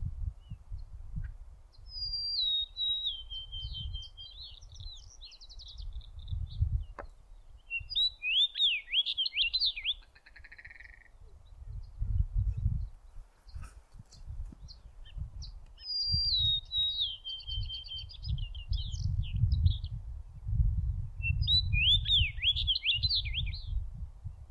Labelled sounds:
Red Fox Sparrow (Passerella iliaca)
- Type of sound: song